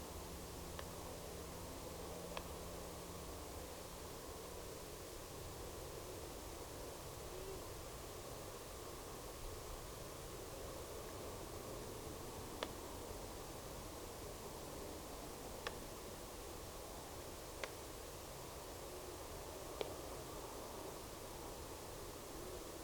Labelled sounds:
Long-eared Owl (Asio otus)
- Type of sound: female song, song, wing-clap and female song
- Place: Tjele, Viborg Municipality, Central Denmark Region, Denmark
- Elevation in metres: 10
- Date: 2022-03-04 20:00